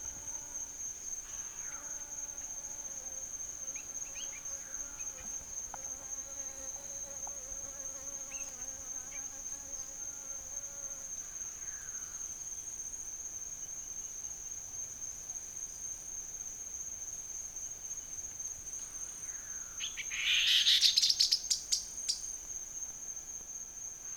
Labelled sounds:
Chestnut-capped Babbler (Timalia pileata)
- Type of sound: call